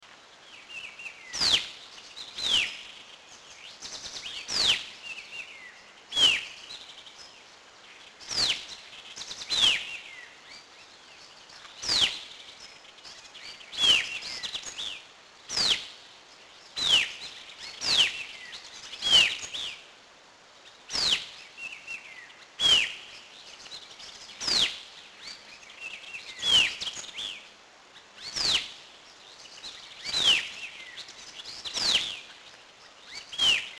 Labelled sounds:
White-capped Tanager (Sericossypha albocristata)
- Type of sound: song
- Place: Bosque Berlín, Bagua Grande, Utcubamba, Amazonas Region, Peru
- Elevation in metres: 2500
- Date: 2008-07-29 10:00
- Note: tres individuos cruzando un claro de bosque utilizando los arboles dispersos de los cuales se iban alimentando